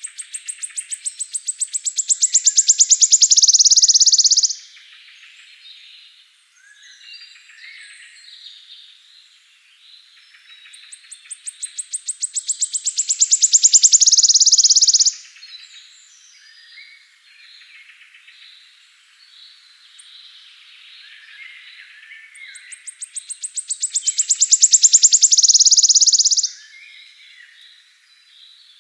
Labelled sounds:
Wood Warbler (Phylloscopus sibilatrix)
- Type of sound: song